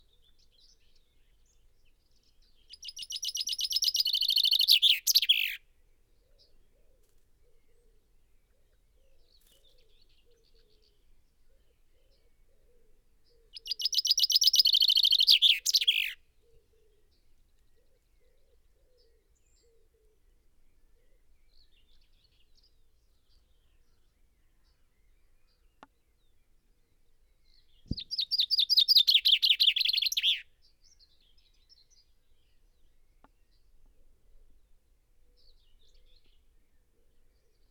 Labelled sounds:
Common Chaffinch (Fringilla coelebs)
- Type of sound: song
- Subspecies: coelebs
- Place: Ryedale District, (near Helperthorpe), North Yorkshire, England, United Kingdom
- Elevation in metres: 80
- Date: 2019-04-30 06:28